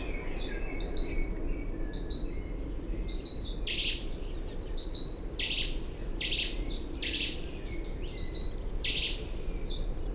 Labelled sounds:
Cabanis's Wren (Cantorchilus modestus)
- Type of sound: song
- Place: Puntarenas, Costa Rica
- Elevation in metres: 1400
- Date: 2013-05-26 09:54